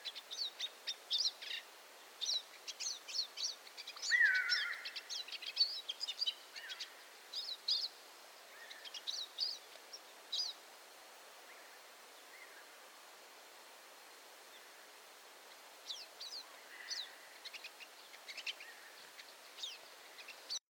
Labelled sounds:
Pine Siskin (Spinus pinus)